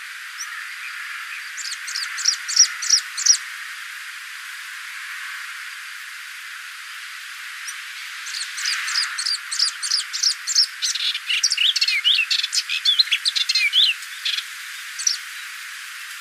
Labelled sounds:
Melodious Warbler (Hippolais polyglotta)
- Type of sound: song